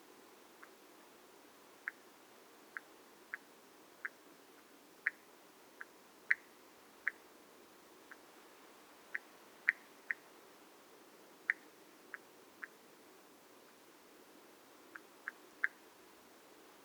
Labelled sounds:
European Nightjar (Caprimulgus europaeus)
- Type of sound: call